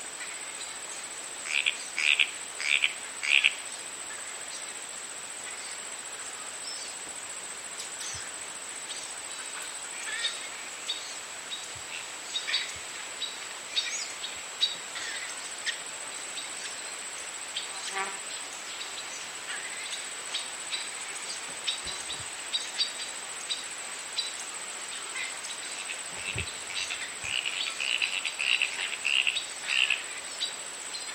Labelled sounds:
Black-tailed Tityra (Tityra cayana)
- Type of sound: song